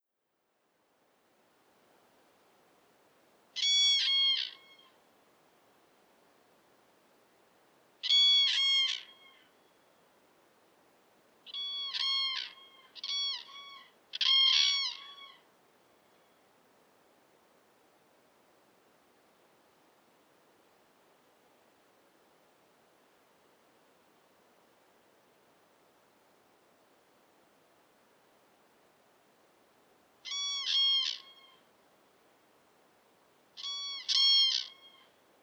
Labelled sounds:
Common Crane (Grus grus)
- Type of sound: call
- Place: Järveküla, Tarvastu Parish, Viljandi County, Estonia
- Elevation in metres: 50
- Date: 2022-08-26 06:30